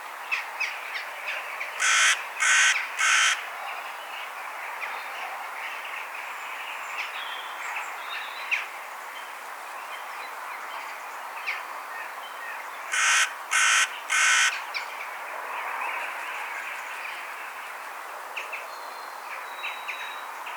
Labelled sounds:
Carrion Crow (Corvus corone)
- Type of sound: call